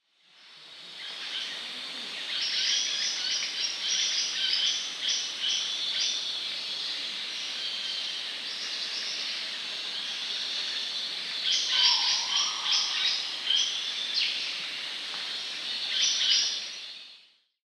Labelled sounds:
Charlotte's Bulbul (Iole charlottae)
- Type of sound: call
- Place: Lambir Hills National Park, Sarawak, Malaysia
- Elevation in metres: 170
- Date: 2015-07-25 08:00